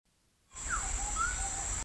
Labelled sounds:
Black-bellied Wren (Pheugopedius fasciatoventris)
- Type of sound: song
- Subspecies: fasciatoventris
- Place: Finca La Magnolia, Corregimiento Totumo, Ibague, Tolima, Colombia
- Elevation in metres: 1000
- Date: 1999-08-07 14:00